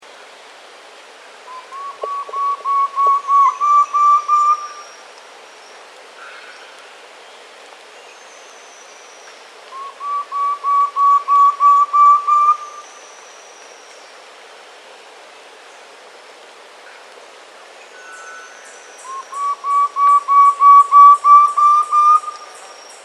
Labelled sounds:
Tepui Antpitta (Myrmothera simplex)
- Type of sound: song
- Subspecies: simplex
- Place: La Escalera, Bolívar, Venezuela
- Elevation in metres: 1400
- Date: 2009-03-21